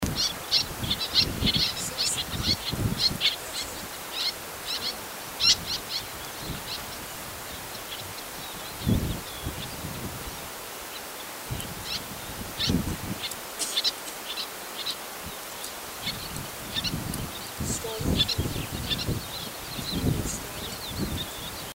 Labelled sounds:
Little Tern (Sternula albifrons)
- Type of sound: call
- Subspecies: albifrons
- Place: La Franqui, France
- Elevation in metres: 0
- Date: 2011-05-13
- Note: Several birds calling in flight while several were on a stony sandbar